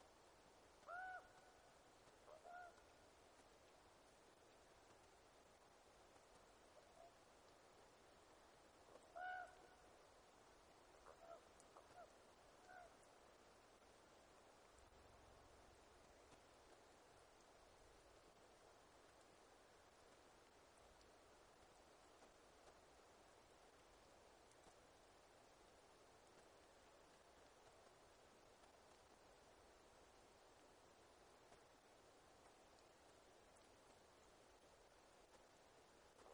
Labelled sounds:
Northern Raven (Corvus corax)
- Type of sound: call